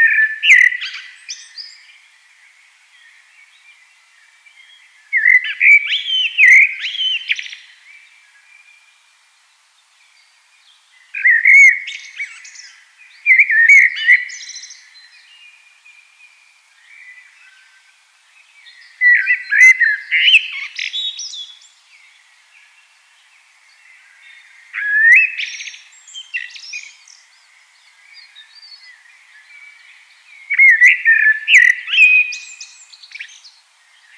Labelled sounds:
Common Blackbird (Turdus merula)
- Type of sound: song